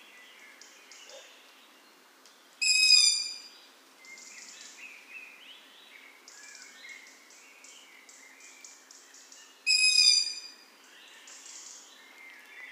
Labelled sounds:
Long-eared Owl (Asio otus)
- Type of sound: call